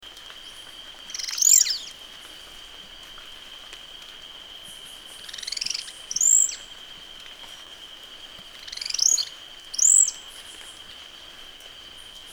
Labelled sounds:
White-bibbed Manakin (Corapipo leucorrhoa)
- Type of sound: lekking
- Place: Bellavista Reserve, Victoria, Caldas, Colombia
- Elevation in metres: 950
- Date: 2011-06-29 10:00
- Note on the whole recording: natural vocalizations. Lekking sounds from two adult males with a female nearby. During their displays they would make short flights in the tree in which they were displaying, and each time they made a sound they would puff out their white throats. Most of the lekking was taking place in the underside of the crowns of medium height (8m) tall trees